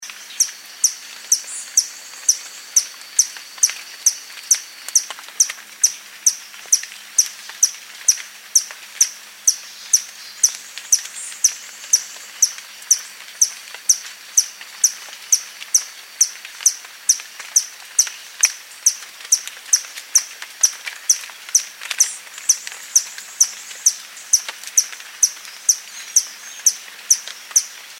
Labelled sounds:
Crowned Woodnymph (Thalurania colombica)
- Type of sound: call
- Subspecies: hypochlora
- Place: Buenaventura Reserve, El Oro, Ecuador
- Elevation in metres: 950
- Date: 2003-02-19 09:00
- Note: Calls from a perched female